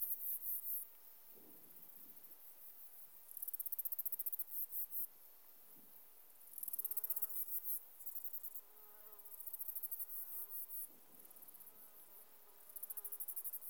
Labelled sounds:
Neocallicrania selligera
- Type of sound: calling song